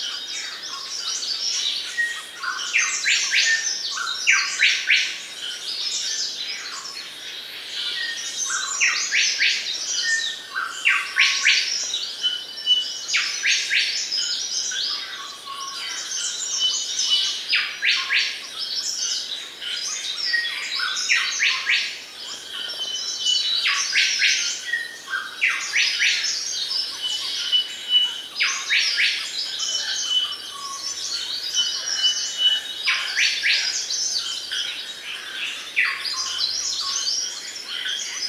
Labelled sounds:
Hooded Whistler (Pachycephala implicata)
- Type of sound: song